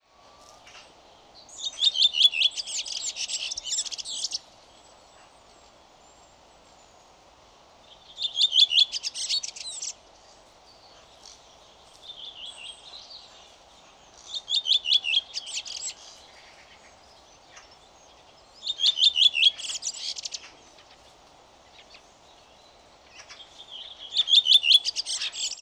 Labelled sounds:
Redwing (Turdus iliacus)
- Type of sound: song
- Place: Baggböle, Umeå, Västerbottens län, Sweden
- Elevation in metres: 10
- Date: 2019-04-25 09:00